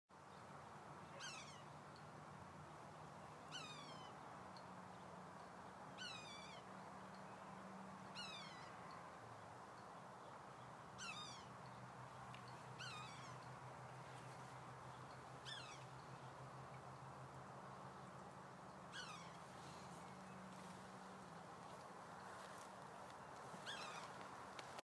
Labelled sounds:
Yellow-bellied Sapsucker (Sphyrapicus varius)
- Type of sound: call
- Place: Lebanon, Linn County, Oregon, United States
- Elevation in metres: 110
- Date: 2015-12-29 13:45